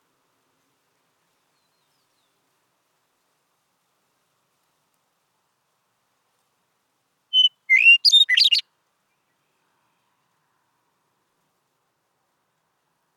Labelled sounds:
Western Meadowlark (Sturnella neglecta)
- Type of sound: song